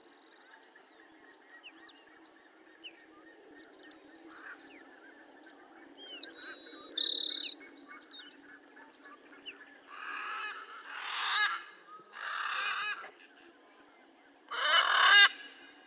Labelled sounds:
Grassland Sparrow (Ammodramus humeralis)
- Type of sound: song